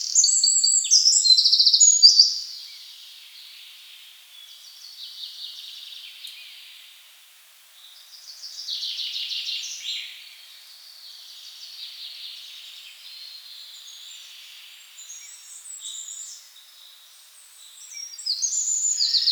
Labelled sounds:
Eurasian Wren (Troglodytes troglodytes)
- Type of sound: song